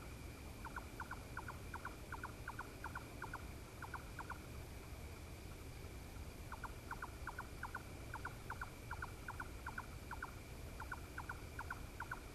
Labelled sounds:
Red-necked Nightjar (Caprimulgus ruficollis)